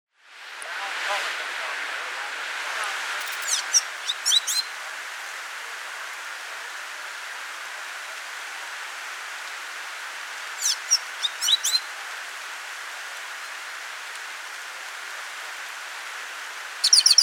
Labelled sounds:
Carib Grackle (Quiscalus lugubris)
- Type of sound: song
- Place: Manzanilla, Sangre Grande Regional Corporation, Trinidad & Tobago
- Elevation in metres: 0
- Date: 2019-02-20 11:30
- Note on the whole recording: Natural from a male perched in a coconut palm over beach. Wind and breakers loud